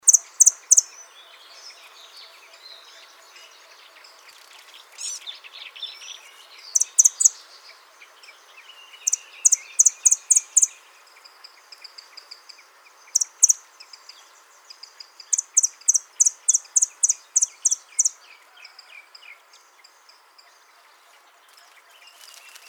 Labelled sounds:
Red Fody (Foudia madagascariensis)
- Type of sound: song
- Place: Nautilus Hotel, Ifaty, Toliara Prov., Madagascar
- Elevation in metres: 5
- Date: 2008-11-23 05:00